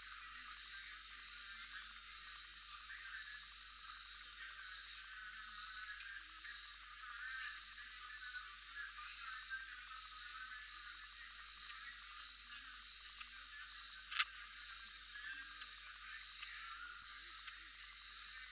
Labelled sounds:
Epiros Bright Bush-cricket (Poecilimon gracilioides)
- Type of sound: calling song